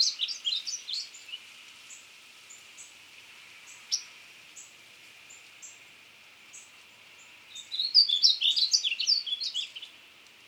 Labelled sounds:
Painted Bunting (Passerina ciris)